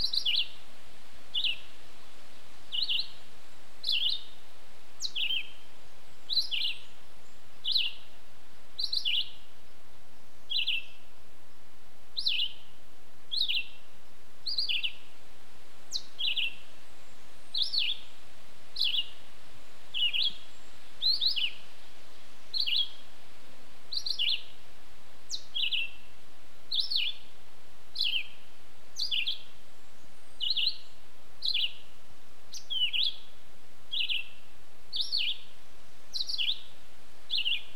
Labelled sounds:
Red-eyed Vireo (Vireo olivaceus)
- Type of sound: song